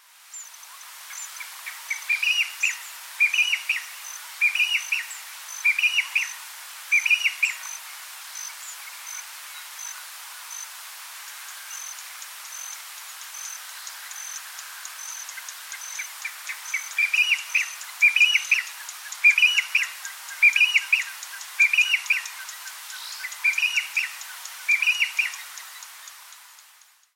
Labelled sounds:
Red-winged Francolin (Scleroptila levaillantii)
- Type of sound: song
- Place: Shaw Park, Bathurst District, Eastern Cape, South Africa
- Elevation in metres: 70
- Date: 2017-12-11 07:55
- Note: Calling from damp depression in grassland. Interval between call sequences shortened